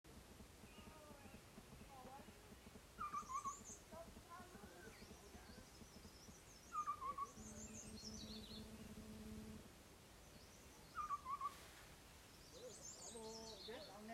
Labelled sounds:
Streak-breasted Scimitar Babbler (Pomatorhinus ruficollis)
- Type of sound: song
- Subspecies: nigrostellatus
- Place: Tian Chi, Jian Feng Ling, Hainan, China
- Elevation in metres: 800
- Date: 2021-09-16 06:53
- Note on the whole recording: A typical 4-note song of the Hainan ssp